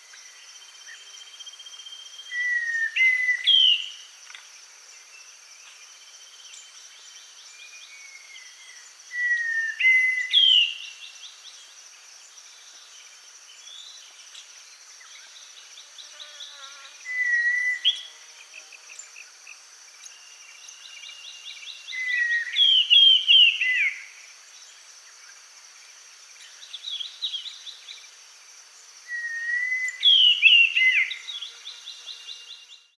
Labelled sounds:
Miombo Rock Thrush (Monticola angolensis)
- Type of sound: song